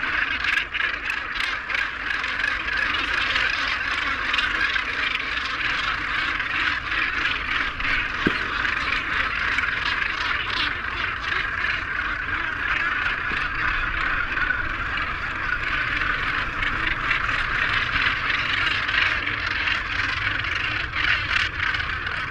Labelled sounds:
Northern Gannet (Morus bassanus)